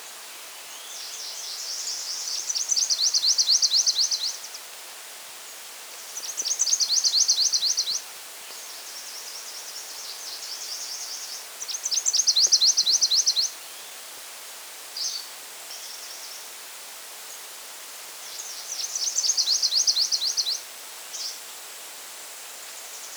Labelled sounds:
Buff-barred Warbler (Phylloscopus pulcher)
- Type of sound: song
- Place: Darjeeling (near Singalila Forest), Jalpaiguri Division, West Bengal, India
- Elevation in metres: 3500
- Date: 1989-05-20 14:45
- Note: A few birds in low stature forest and rhododendrons, surrounded by majestic silverfir forest. Dense fog. Same birds as XC637046